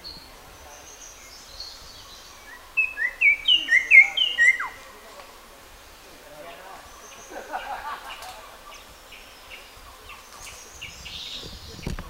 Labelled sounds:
Lesser Vasa Parrot (Coracopsis nigra)
- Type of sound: song